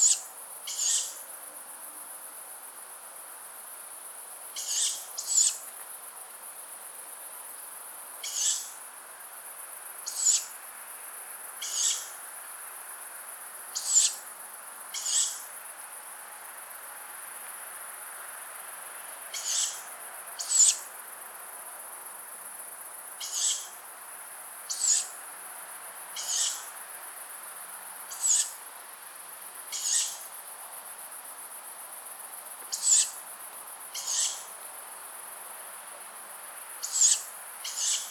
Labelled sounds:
Tawny Owl (Strix aluco)
- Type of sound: begging call